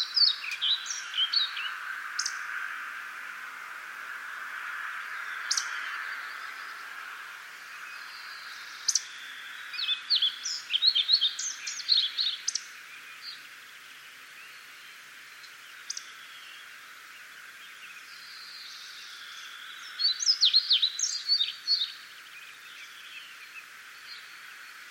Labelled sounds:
Eurasian Woodcock (Scolopax rusticola)